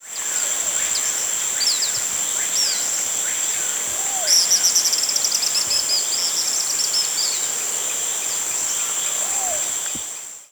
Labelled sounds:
Band-rumped Swift (Chaetura spinicaudus)
- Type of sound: flight call
- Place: Roura, Montagne des Chevaux, French Guiana
- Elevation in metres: 110
- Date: 2020-03-19 18:30